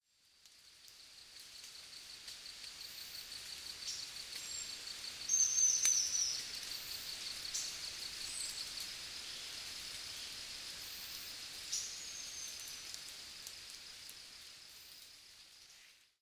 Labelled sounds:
Pin-tailed Manakin (Ilicura militaris)
- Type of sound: song
- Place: Morro Grande-SC (Realengo), Brazil
- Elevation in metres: 480
- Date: 2016-03-03 09:00